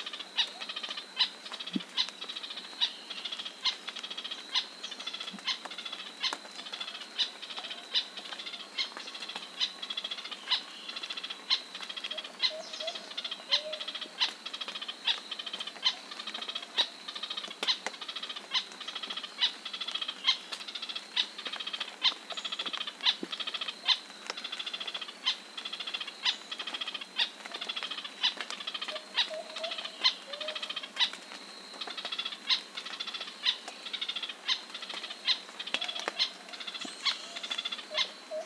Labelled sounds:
Rufous-capped Spinetail (Synallaxis ruficapilla)
- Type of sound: song